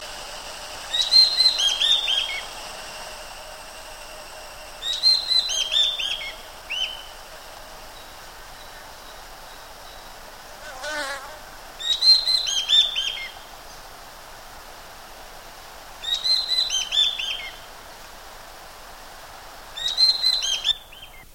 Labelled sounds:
Mountain Wren-Babbler (Gypsophila crassa)
- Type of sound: song
- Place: Sabah; Mt. Kinabalu National Park, Malaysia
- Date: 1989-07-22
- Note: Previously published on AVoCet as AV5326. Certainty: 100%. ID determined by: not specifically indicated; recordist normally sees birds recorded and indicates if any question; matches XC cuts. GPS: estimate from Google Earth. narration sounds fast